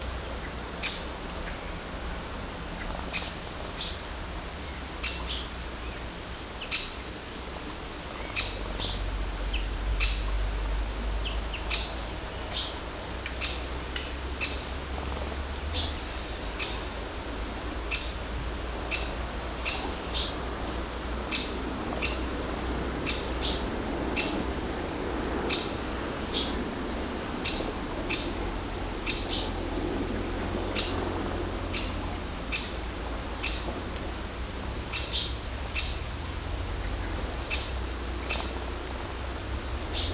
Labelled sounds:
Great Spotted Woodpecker (Dendrocopos major)
- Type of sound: call
- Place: Santiago (near Tavira), Tavira, Faro, Portugal
- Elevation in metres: 10
- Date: 2019-01-16 10:33
- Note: We heard the "Fringilla coelebs". My question is whether it is another bird at the same time as the "Fringilla coelebs" or if it is another sound of the finch